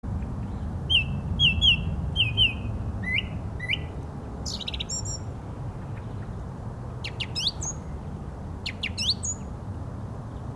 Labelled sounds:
Song Thrush (Turdus philomelos)
- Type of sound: song
- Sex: male
- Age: adult
- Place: Cheboksary, Gorod Cheboksary, Chuvashia, Russian Federation
- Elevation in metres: 180
- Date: 2020-04-19 08:30